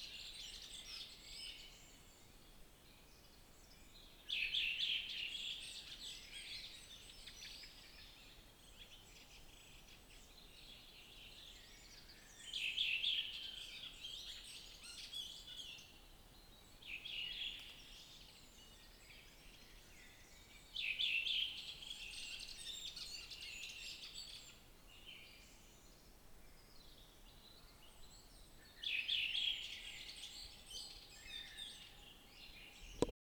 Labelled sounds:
Redwing (Turdus iliacus)
- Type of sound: song